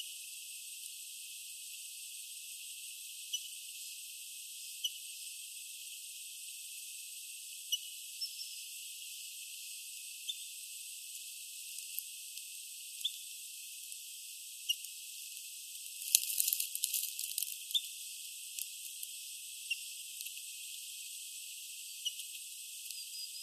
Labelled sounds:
Little Grebe (Tachybaptus ruficollis)
- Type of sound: call